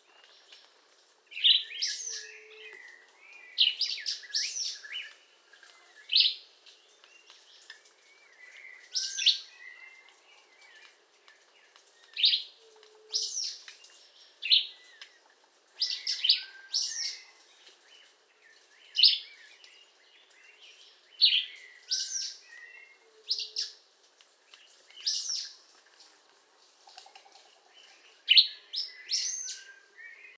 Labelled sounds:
Yellow-green Vireo (Vireo flavoviridis)
- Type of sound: song